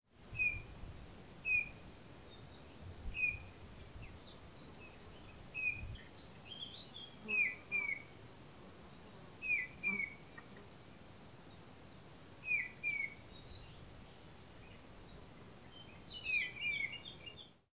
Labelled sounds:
Eurasian Bullfinch (Pyrrhula pyrrhula)
- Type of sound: call
- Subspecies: europaea
- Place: Villavallelonga, Province of L'Aquila, Abruzzo, Italy
- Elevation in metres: 1600
- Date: 2022-06-25 14:00